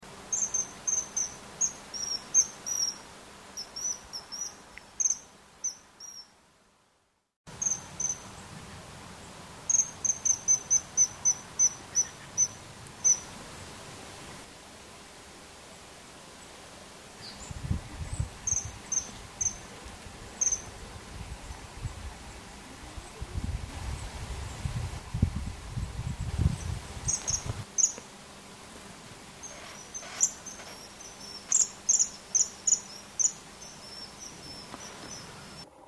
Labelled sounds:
Common Kingfisher (Alcedo atthis)
- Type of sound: alarm call, call, flight call
- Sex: female, male
- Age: adult
- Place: Gmina Lubomia (near Ligota Tworkowska), Powiat wodzisławski, Śląskie, Poland
- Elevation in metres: 190
- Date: 2021-01-17 12:30
- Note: alarm voices and fights of 2-3 birds at the feeding site